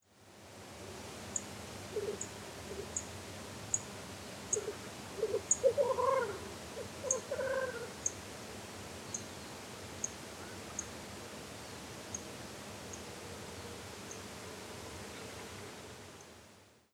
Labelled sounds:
Rustic Bunting (Emberiza rustica)
- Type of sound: call
- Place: Kåddis, Umeå, Västerbottens län, Sweden
- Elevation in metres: 60
- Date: 2022-08-12 04:00